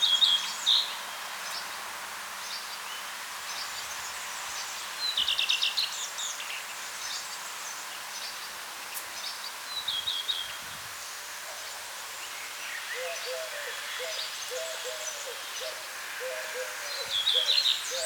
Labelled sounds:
Common Redstart (Phoenicurus phoenicurus)
- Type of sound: song